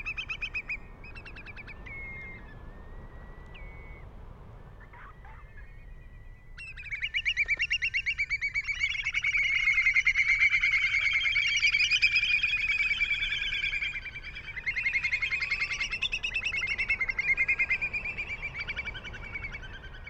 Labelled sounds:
Eurasian Whimbrel (Numenius phaeopus)
- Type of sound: call